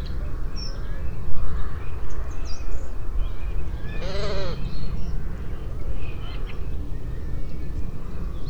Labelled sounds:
Glossy Ibis (Plegadis falcinellus)
- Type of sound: flight call
- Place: Tacumshin Lake (East End), County Wexford, Ireland
- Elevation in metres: 0
- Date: 2023-01-29 08:00
- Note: One flight call